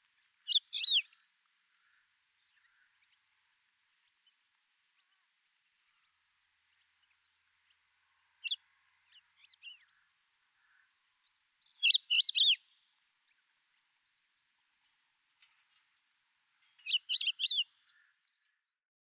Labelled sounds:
Thekla's Lark (Galerida theklae)
- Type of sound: song